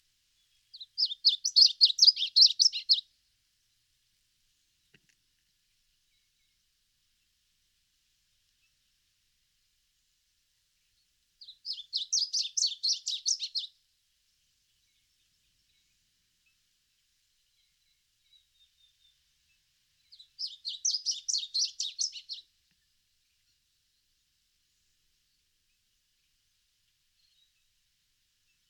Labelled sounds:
Varied Bunting (Passerina versicolor)
- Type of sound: song
- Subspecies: dickeyae
- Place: Cerca de Maviri, Ahome, Sinaloa, Mexico
- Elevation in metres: 0
- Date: 2020-07-04 09:30
- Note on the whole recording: wildtronics mono amplified tascam dr05 I guess it's a First complet alterne plumage birds, and still have no color.. it present still some gaps but all the feather are fairly worn out